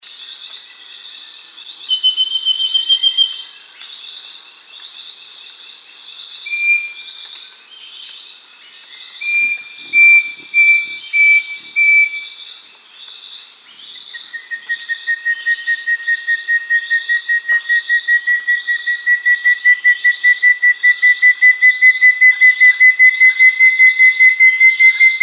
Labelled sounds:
Southern Nightingale-Wren (Microcerculus marginatus)
- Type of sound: song
- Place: Reserva Extrativista Alto Juruá. Lago Ceará, Brazil
- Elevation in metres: 220
- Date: 1999-09-21 10:00
- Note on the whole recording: várzea forest - 10 or 15 mins. after playback - seen well, hopping along ground through undergrowth and up onto logs beside igarapé